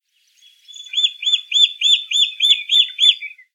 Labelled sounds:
Gabar Goshawk (Micronisus gabar)
- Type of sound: call
- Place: Maquassi Hills Local Municipality, Southern DC, North West, South Africa
- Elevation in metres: 1400
- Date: 2020-01-18 09:00